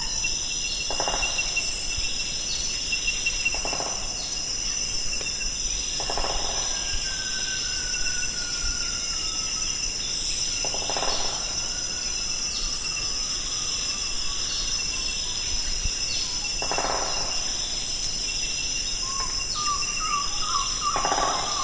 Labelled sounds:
Fire-bellied Woodpecker (Chloropicus pyrrhogaster)
- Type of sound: drumming
- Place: Parc National de la Forêt de Taï, Ivory Coast
- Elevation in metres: 130
- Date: 2015-03-04 09:30